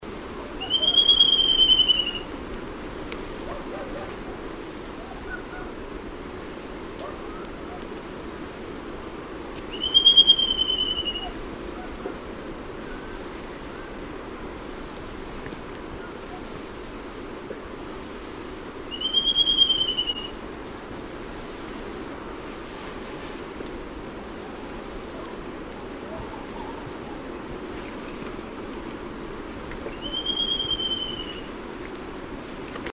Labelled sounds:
Slaty-crowned Antpitta (Grallaricula nana)
- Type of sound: song
- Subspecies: nana
- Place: Azuay: Arenales, right bank of Río Paute, Ecuador
- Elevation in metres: 2350
- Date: 1993-02-13